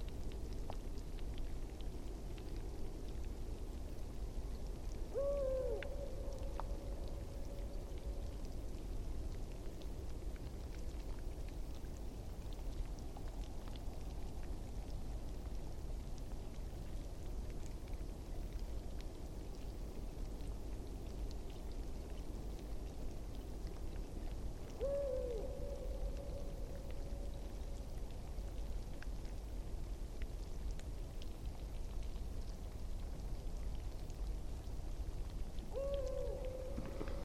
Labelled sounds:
Eurasian Eagle-Owl (Bubo bubo)
- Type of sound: song